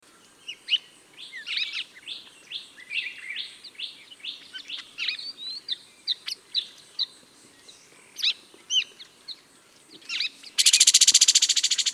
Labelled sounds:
Black-headed Parrotbill (Psittiparus margaritae)
- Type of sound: call
- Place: Deo Nui San, Vietnam
- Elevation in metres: 1000
- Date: 2013-01-04 07:01